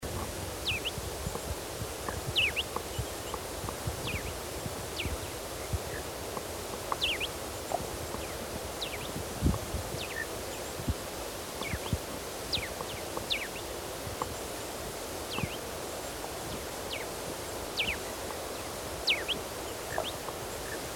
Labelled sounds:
Black-chested Mountain Tanager (Cnemathraupis eximia)
- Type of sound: song
- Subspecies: zimmeri
- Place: Antioquia: Páramo de Frontino, Colombia
- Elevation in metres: 3500
- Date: 2004-08-06 17:00
- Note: Tape ref. B 226-231